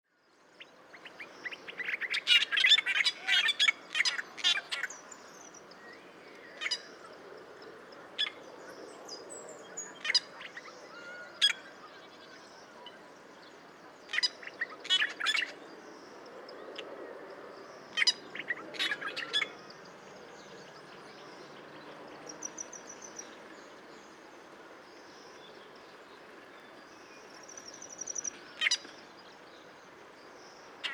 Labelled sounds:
Crested Drongo (Dicrurus forficatus)
- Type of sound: song
- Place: La Table, E of Toliara, Toliara Prov., Madagascar
- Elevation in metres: 100
- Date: 2015-11-05 05:55